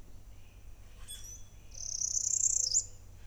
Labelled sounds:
Northern Parula (Setophaga americana)
- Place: Saint Marks, Wakulla County, Florida, United States
- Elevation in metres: 0
- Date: 2022-04-24 18:00